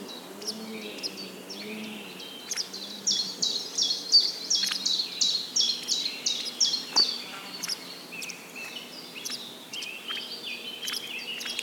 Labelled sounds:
White Wagtail (Motacilla alba)